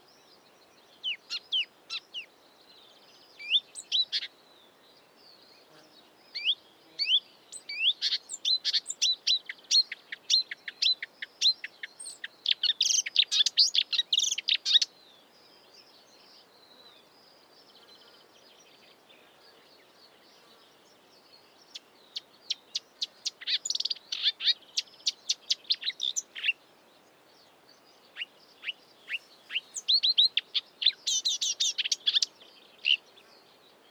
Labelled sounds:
Marsh Warbler (Acrocephalus palustris)